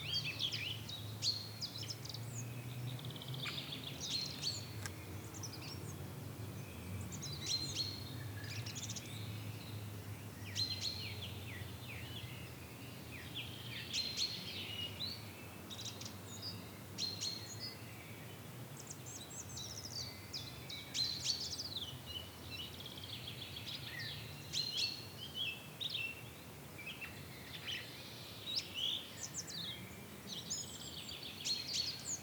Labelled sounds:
Song Thrush (Turdus philomelos)
- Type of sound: song